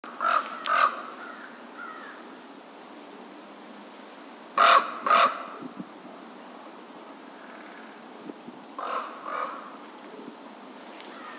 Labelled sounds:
Northern Raven (Corvus corax)
- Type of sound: call, flight call
- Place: Lake Massapoag, Sharon, Norfolk County, Massachusetts, United States
- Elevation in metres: 70
- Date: 2019-01-26 09:30